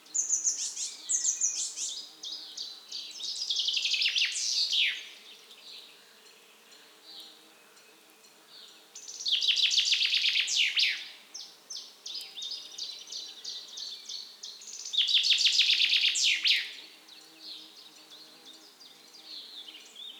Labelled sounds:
Common Chaffinch (Fringilla coelebs)
- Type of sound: song